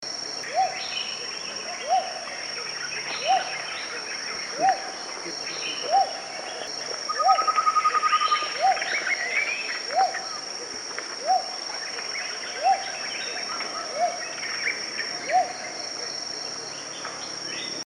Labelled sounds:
Ruddy Cuckoo-Dove (Macropygia emiliana)
- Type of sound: song
- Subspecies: emiliana
- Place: Belimbingsari, Bali Barat NP, Kabupaten Jembrana, Bali, Indonesia
- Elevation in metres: 120
- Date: 2017-08-24 07:35